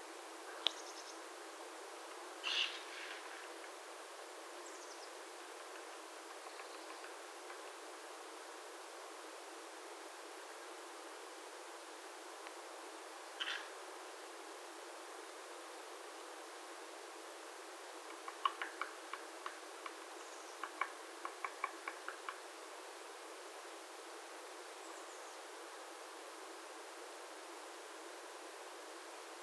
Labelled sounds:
Great Spotted Woodpecker (Dendrocopos major)